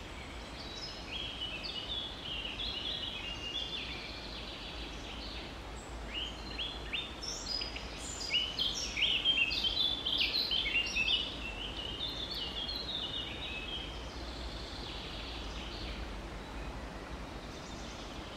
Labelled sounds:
Eurasian Blackcap (Sylvia atricapilla)
- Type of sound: song